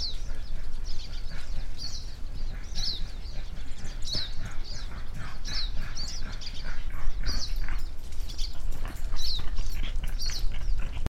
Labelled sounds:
Pine Siskin (Spinus pinus)